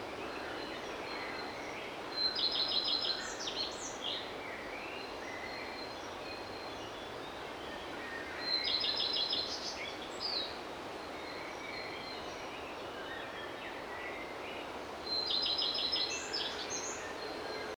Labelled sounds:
Common Redstart (Phoenicurus phoenicurus)
- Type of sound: song